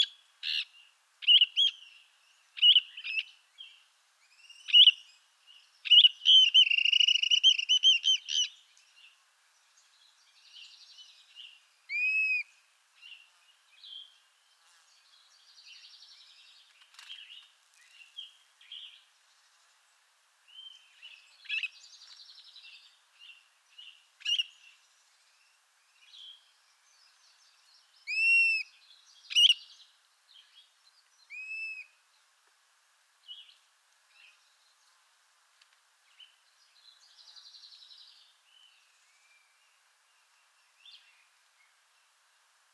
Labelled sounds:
Dusky-capped Flycatcher (Myiarchus tuberculifer)
- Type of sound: call